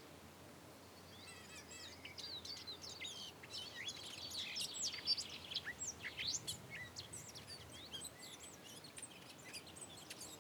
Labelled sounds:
Eurasian Blackcap (Sylvia atricapilla)